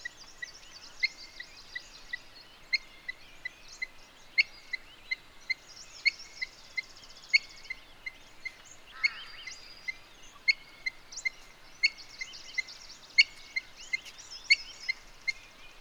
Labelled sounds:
Himalayan Monal (Lophophorus impejanus)
- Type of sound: call